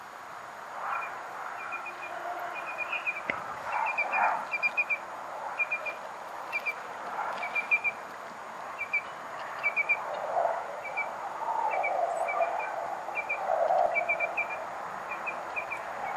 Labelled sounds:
Campo Flicker (Colaptes campestris)
- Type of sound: call
- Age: adult
- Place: Cristianópolis, Fazenda Marco Polo - Goiás, Brazil
- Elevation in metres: 800
- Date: 2022-07-09 17:37